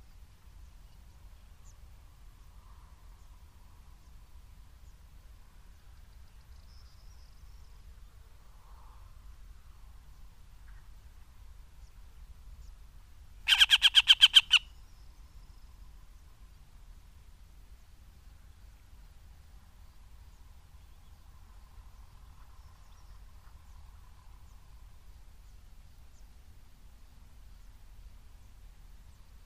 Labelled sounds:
Montagu's Harrier (Circus pygargus)
- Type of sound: alarm call